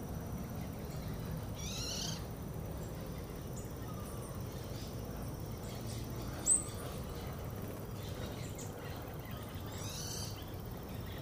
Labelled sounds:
Orange-billed Nightingale-Thrush (Catharus aurantiirostris)